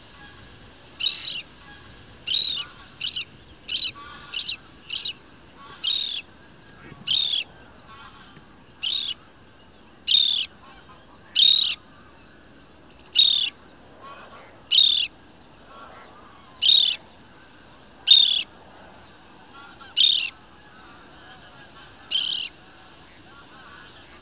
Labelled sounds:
Black Tern (Chlidonias niger)
- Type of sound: begging call, call
- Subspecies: niger
- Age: juvenile
- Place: Lexmond, Vijfheerenlanden, Utrecht, Netherlands
- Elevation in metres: 0
- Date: 2021-07-16 6:30
- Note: Recently hatched juvenile calling for food